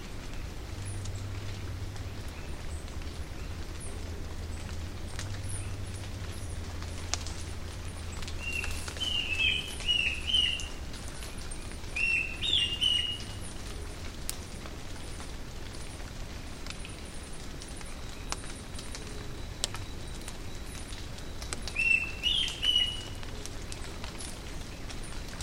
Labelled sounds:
Cundinamarca Antpitta (Grallaria kaestneri)
- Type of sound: song